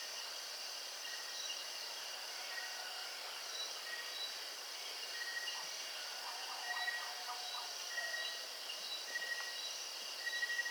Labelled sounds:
Bates's Nightjar (Caprimulgus batesi)
- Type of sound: song